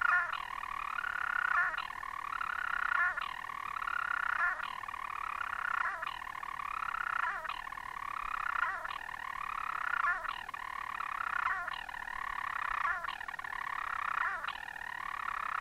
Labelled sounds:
European Storm Petrel (Hydrobates pelagicus)
- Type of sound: song